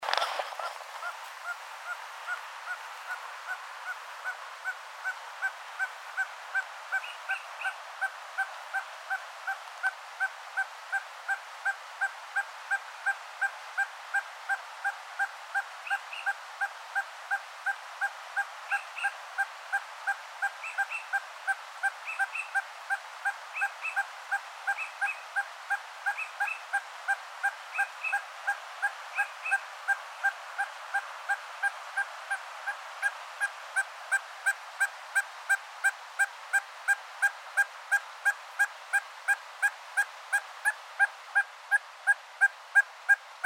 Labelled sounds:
Large-footed Tapaculo (Scytalopus macropus)
- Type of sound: song
- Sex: female
- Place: Bosque Unchog, Huanuco dept., Peru
- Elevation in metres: 3150
- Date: 2010-05-26 11:20
- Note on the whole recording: Response to playback from a pair: singing (male, presumably) and calling (female?) . Singing bird was near ground in dense shrub at edge of stream near Sphagnum bog valley bottom. Calling bird higher (2 m) closer to stream. Playback from T.Parker recording of species